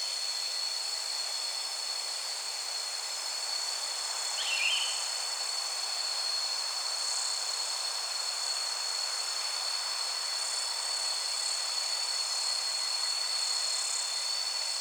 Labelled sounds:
Large Cuckooshrike (Coracina macei)
- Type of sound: call